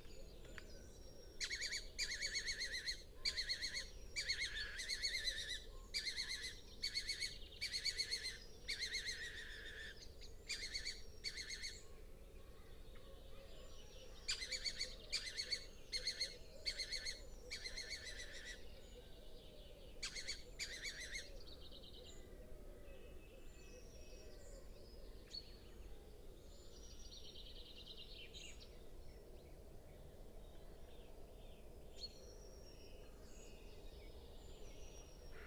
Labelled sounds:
Little Owl (Athene noctua)
- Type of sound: call